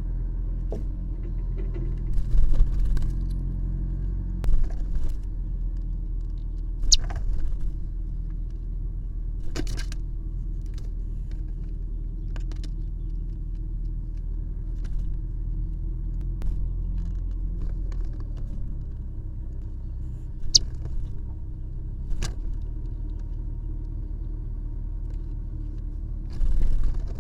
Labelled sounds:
Mangrove Warbler (Setophaga petechia)
- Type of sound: call